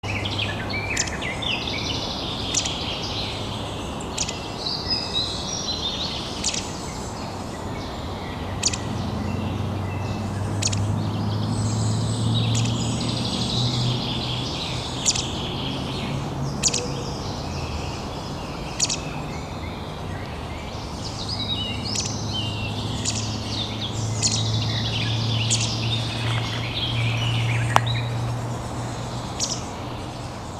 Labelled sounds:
White Wagtail (Motacilla alba)
- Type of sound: call
- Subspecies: alba
- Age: juvenile
- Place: Cheboksary, gorod Cheboksary, Chuvashia, Russian Federation
- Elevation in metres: 170
- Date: 2015-06-17 12:30